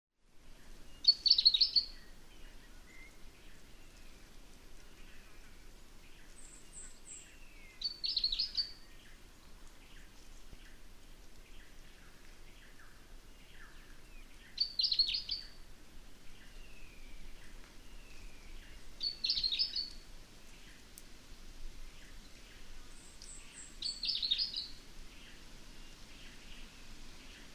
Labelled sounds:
Pink Robin (Petroica rodinogaster)
- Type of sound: song
- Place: McPhersons Road, Adventure Bay, Tasmania, Australia
- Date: 2023-10-30 15:00